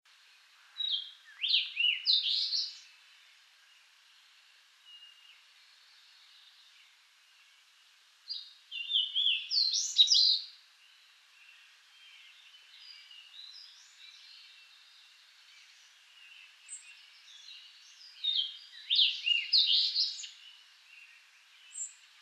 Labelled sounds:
Slate-colored Fox Sparrow (Passerella schistacea)
- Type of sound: mimicry/imitation, song
- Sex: male
- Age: adult
- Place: Lower Penstemon CG, South Hills, Idaho, United States
- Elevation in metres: 2000
- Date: 2018-06-12 20:27
- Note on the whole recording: singing from deep inside aspen-conifer forest near No 2, which is also audible; some songs start with a Hammond's/Dusky like note and end with a Hermit Thrush-like note; subspecies ?, near localities for schistacea and swarthi (lumped by some, e.g., Unitt 2004)